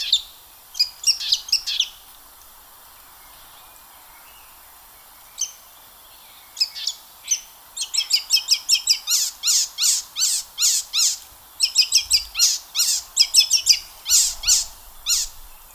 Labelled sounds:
Icterine Warbler (Hippolais icterina)
- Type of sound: song